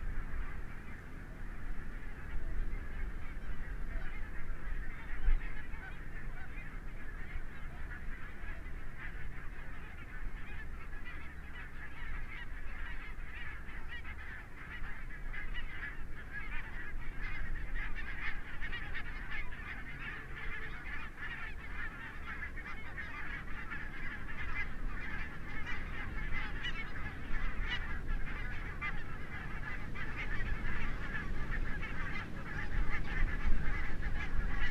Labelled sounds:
Barnacle Goose (Branta leucopsis)